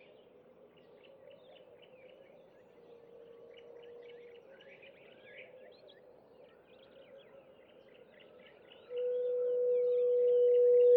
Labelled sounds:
Buff-spotted Flufftail (Sarothrura elegans)